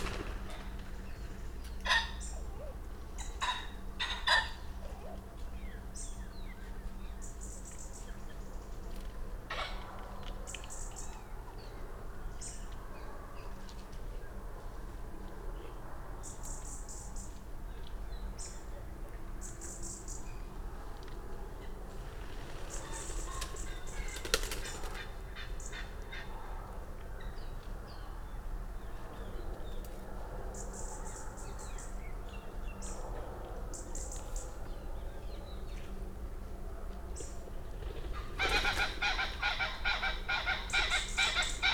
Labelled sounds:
Common Pheasant (Phasianus colchicus)